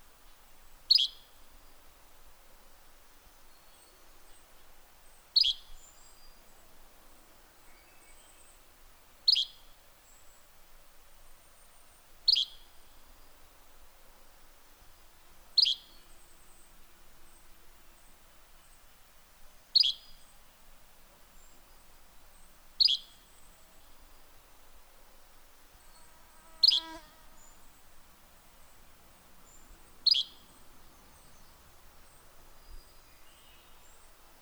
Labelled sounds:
Yellow-bellied Flycatcher (Empidonax flaviventris)
- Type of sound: song